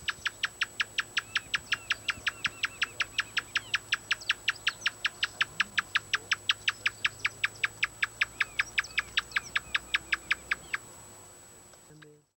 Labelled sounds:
Marsh Tapaculo (Scytalopus iraiensis)
- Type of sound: song